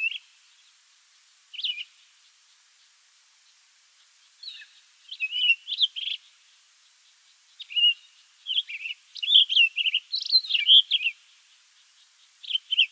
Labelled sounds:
Townsend's Solitaire (Myadestes townsendi)
- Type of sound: song